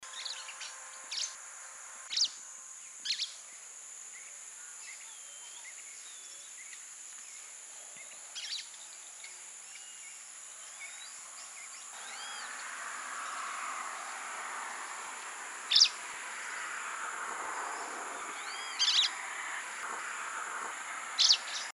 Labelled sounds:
Orange-fronted Yellow Finch (Sicalis columbiana)
- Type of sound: call
- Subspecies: columbiana
- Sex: male
- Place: Reserva Patevaca, Finca Pastora, Arauca, Colombia
- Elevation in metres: 130
- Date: 2022-11-06 16:08